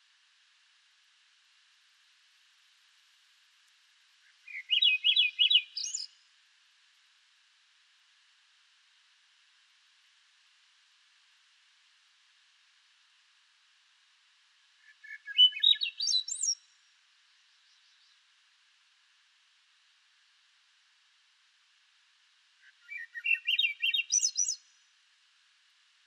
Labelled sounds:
Swainson's Thrush (Catharus ustulatus)
- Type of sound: song